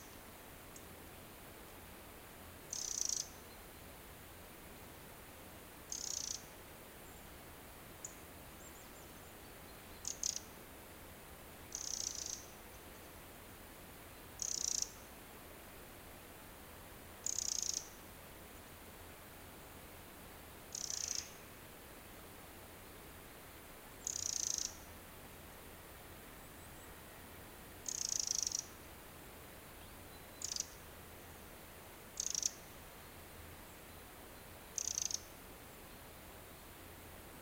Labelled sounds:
Eurasian Wren (Troglodytes troglodytes)
- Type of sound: alarm call